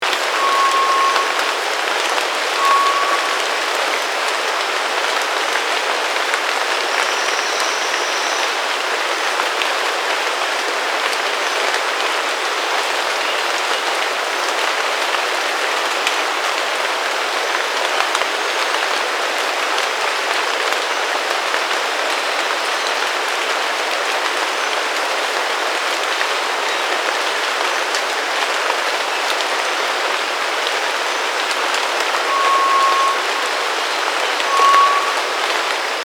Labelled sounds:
White-throated Tinamou (Tinamus guttatus)
- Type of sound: song
- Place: Yasuní Research Station, Parque Nacional Yasuní, Orellana, Ecuador
- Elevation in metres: 280
- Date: 2008-01-06 06:00